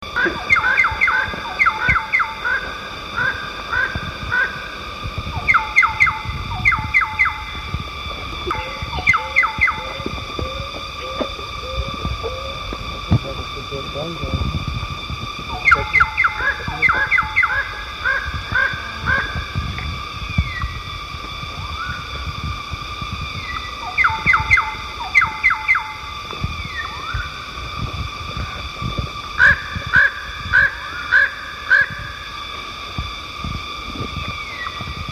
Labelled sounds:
Paradise Drongo (Dicrurus megarhynchus)
- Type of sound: call
- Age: adult
- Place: Near Limbin Rd. junction/Boluminski Hwy., New Ireland Province, Papua New Guinea
- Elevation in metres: 90
- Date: 2002-04-09 08:00